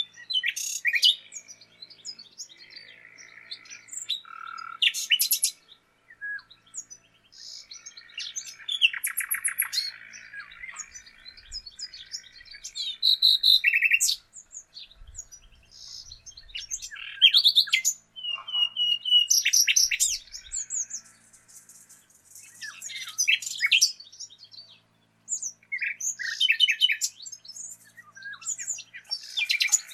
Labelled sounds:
Common Nightingale (Luscinia megarhynchos)
- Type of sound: song